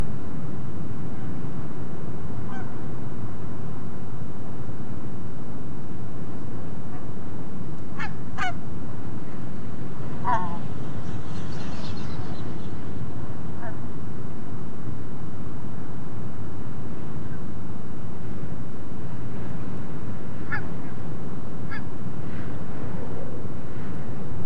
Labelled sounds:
Barnacle Goose (Branta leucopsis)
- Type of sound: flight call
- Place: Tory Island, County Donegal, County Donegal, Ireland
- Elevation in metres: 10
- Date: 2021-10-17 08:00